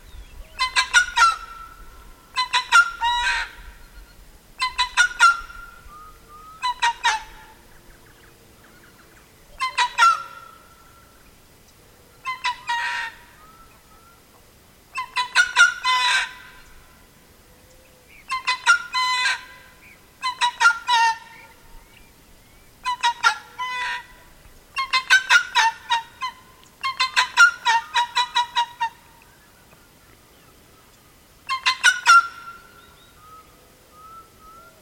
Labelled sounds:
Red-throated Caracara (Ibycter americanus)
- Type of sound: call
- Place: Poxoréo, Mato Grosso, Brazil
- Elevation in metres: 340
- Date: 2012-07-27 06:30
- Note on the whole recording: Group of 3 individuals